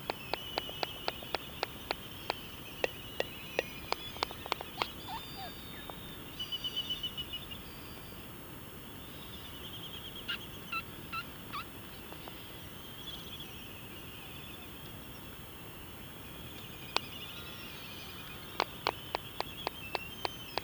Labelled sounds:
Laysan Albatross (Phoebastria immutabilis)